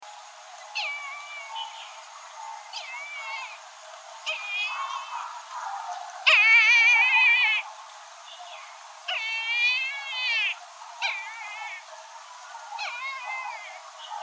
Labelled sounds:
Brahminy Kite (Haliastur indus)
- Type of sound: call, flight call
- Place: Aldona, North Goa, Goa, India
- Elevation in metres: 0
- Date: 2012-05-02 18:00